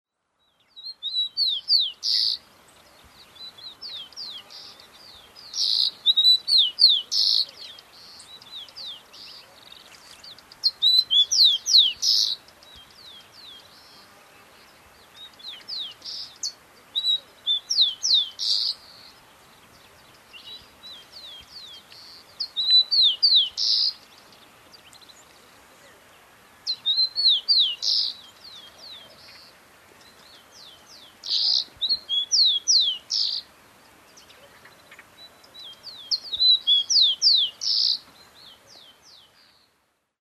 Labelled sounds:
Rufous-collared Sparrow (Zonotrichia capensis)
- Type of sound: Song
- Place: PN La Campana, Chile
- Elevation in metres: 420
- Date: 2007-09-29 08:00
- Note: One of the prettier Z.c.'s I have recorded in 5 countries!